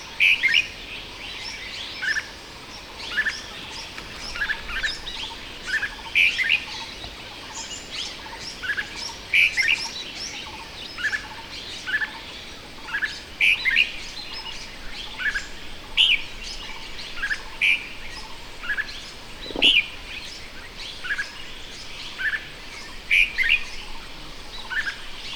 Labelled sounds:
Red-whiskered Bulbul (Pycnonotus jocosus)
- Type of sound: song